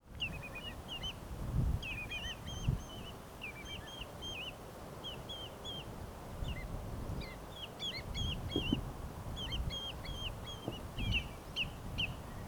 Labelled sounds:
Common Redshank (Tringa totanus)
- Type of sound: alarm call, flight call
- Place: Salinas da Ribeira do Almargem, Tavira, Faro, Portugal
- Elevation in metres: 0
- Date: 2020-08-01 10:19